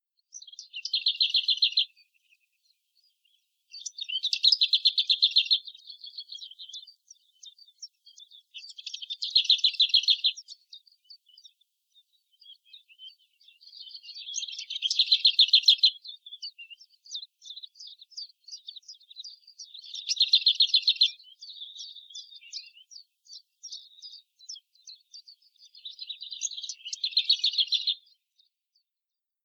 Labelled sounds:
Lesser Whitethroat (Curruca curruca)
- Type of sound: song
- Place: Bienen, Rees, Nordrhein-Westfalen, Germany
- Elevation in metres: 10
- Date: 2016-06-26 15:09